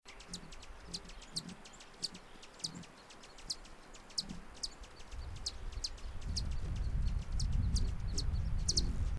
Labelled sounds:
Broad-tailed Hummingbird (Selasphorus platycercus)
- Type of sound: call
- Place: Crest Trail, Chiricahua Mountains, United States
- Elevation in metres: 2600
- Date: 2010-09-06 08:11